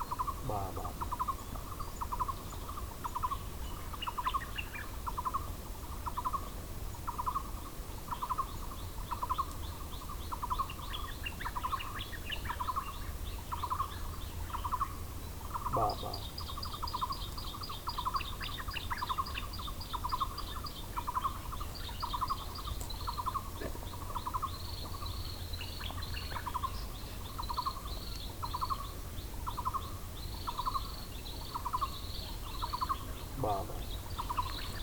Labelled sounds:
Indochinese Barbet (Psilopogon annamensis)
- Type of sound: call